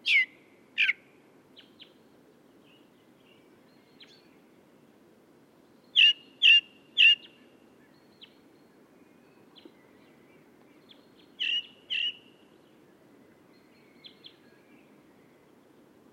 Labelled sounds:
Ring Ouzel (Turdus torquatus)
- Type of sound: song